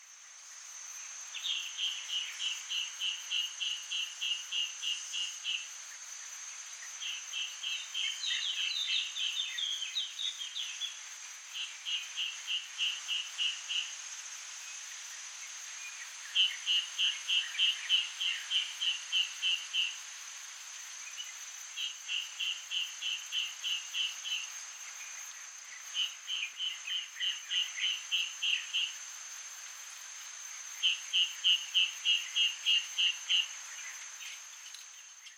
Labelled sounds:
Rwenzori Apalis (Oreolais ruwenzorii)
- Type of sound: song
- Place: Kibira Forest NP (Teza), Burundi
- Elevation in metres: 2200
- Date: 2019-07-14 09:30